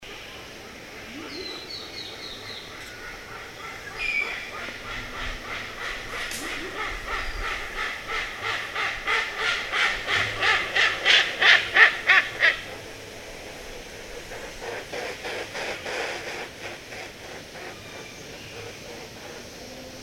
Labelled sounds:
Blyth's Hornbill (Rhyticeros plicatus)
- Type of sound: call, wing beats
- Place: Pokili Reserve, New Britain, Bismarck Archipelago, Papua New Guinea
- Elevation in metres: 30
- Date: 2007-07-08 08:14